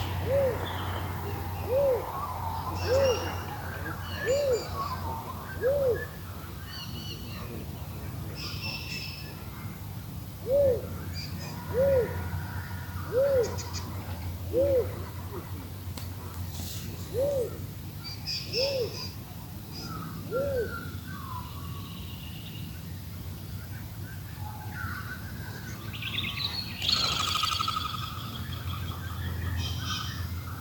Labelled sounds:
Crested Pigeon (Ocyphaps lophotes)
- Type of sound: call
- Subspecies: lophotes
- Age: adult
- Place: Aspley, Brisbane City, Queensland, Australia
- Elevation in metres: 30
- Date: 2020-10-05 07:07
- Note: making 'whoo' calls, then wing-whistle as flying off